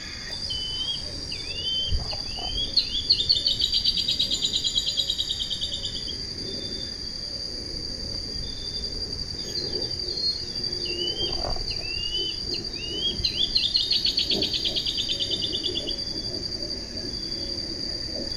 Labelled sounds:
Crescent-chested Puffbird (Malacoptila striata)
- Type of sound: call
- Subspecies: striata
- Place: São José dos Campos, São Paulo, Brazil
- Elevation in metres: 550
- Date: 2017-01-11 07:30